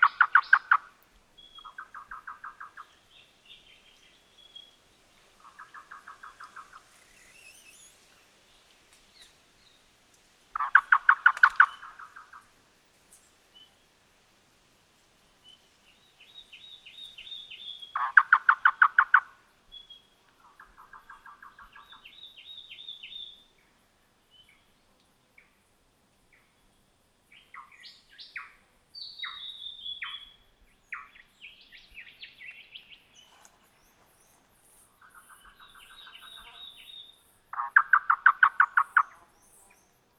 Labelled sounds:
White-eared Honeyeater (Nesoptilotis leucotis)
- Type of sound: song